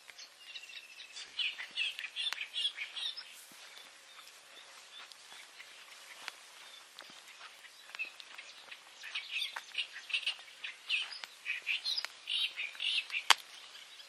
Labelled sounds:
Clamorous Reed Warbler (Acrocephalus stentoreus)
- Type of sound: song